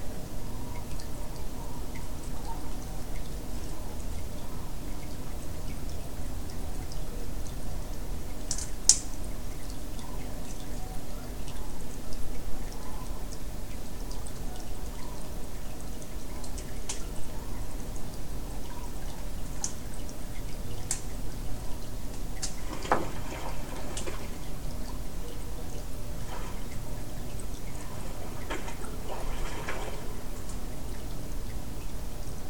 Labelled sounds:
Common Crane (Grus grus)